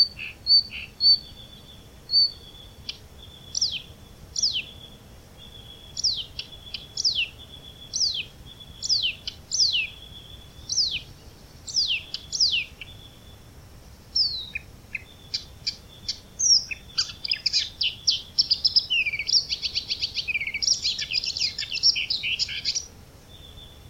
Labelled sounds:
Marsh Warbler (Acrocephalus palustris)
- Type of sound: song